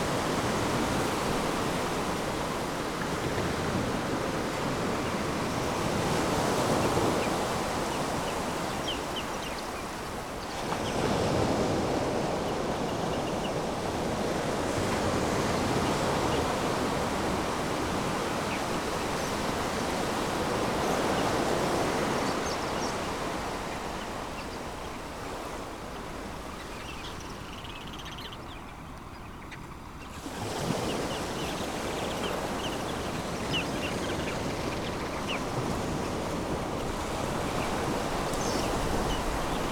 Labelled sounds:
Ruddy Turnstone (Arenaria interpres)
- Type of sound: call